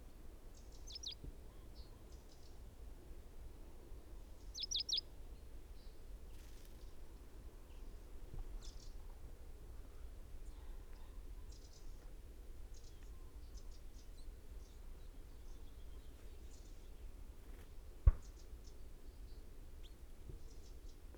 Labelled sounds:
Common Chaffinch (Fringilla coelebs)
- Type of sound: song